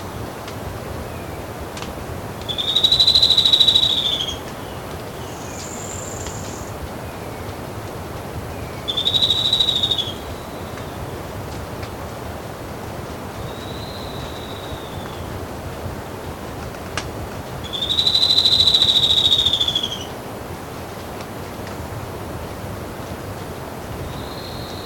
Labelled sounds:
Slaty-crowned Antpitta (Grallaricula nana)